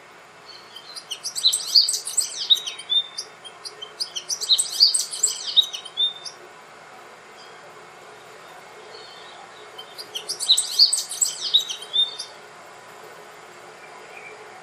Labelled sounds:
Purple-throated Euphonia (Euphonia chlorotica)
- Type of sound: song